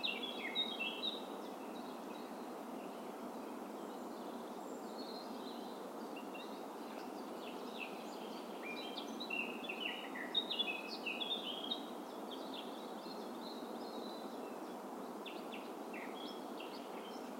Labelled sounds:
Eurasian Blackcap (Sylvia atricapilla)
- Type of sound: song